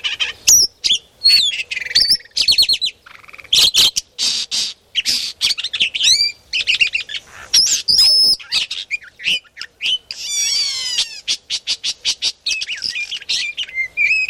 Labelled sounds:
Mocking Cliff Chat (Thamnolaea cinnamomeiventris)
- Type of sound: song